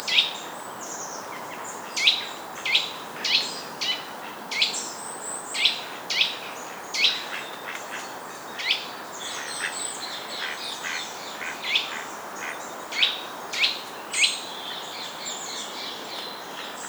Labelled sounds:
Eurasian Nuthatch (Sitta europaea)
- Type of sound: call
- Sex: male
- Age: adult
- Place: Papercourt Water Meadows, Surrey, England, United Kingdom
- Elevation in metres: 20
- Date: 2022-09-17 08:00
- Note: Edited in Audacity. Trimmed/high-pass-filter/normalised -3 decibels